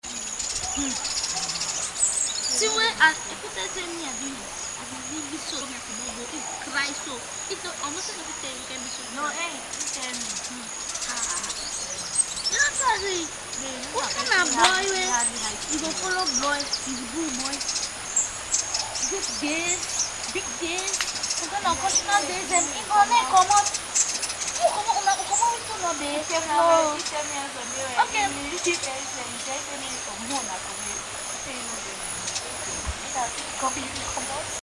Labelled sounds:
Olive-bellied Sunbird (Cinnyris chloropygius)
- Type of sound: song
- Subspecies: chloropygius
- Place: Boseme Inn, Mundemba, Cameroon
- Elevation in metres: 100
- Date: 2012-03-28
- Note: Singing from a palm but quietly, two people talking on a bench close to where I was recording